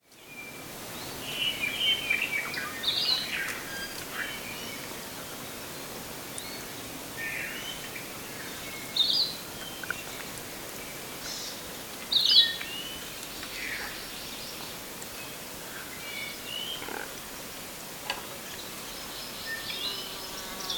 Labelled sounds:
Hawaii Akepa (Loxops coccineus)
- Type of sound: call, song
- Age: adult
- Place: plr51, Powerline Road, Kipuka Ahiu, Upper Waiakea Forest Reserve, United States
- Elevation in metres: 1700
- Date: 2017-01-15 14:42